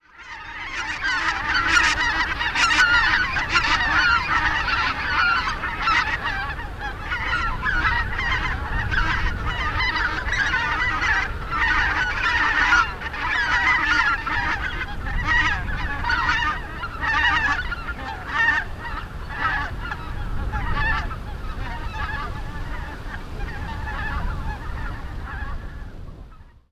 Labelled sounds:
Greater White-fronted Goose (Anser albifrons)
- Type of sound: flight call
- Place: Comuna Valea Nucarilor, Județul Tulcea, Romania
- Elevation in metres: 20
- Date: 2019-11-27 16:00